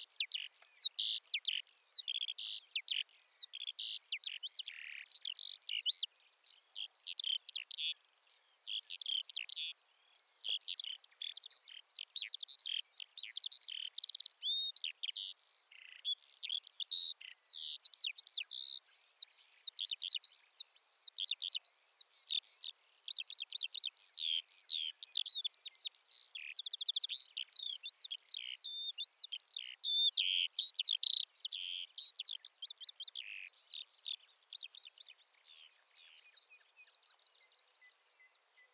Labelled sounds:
Eurasian Skylark (Alauda arvensis)
- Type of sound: song